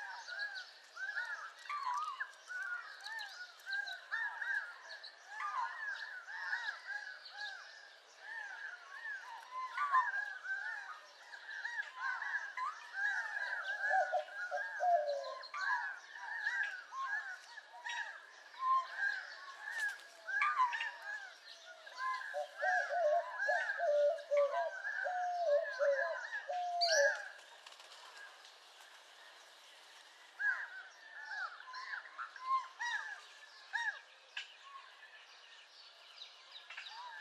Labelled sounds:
Sinaloa Crow (Corvus sinaloae)
- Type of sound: call